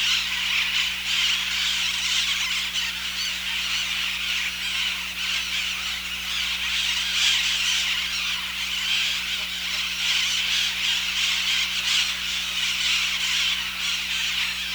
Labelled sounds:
Blue-crowned Parakeet (Thectocercus acuticaudatus)
- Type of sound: flight call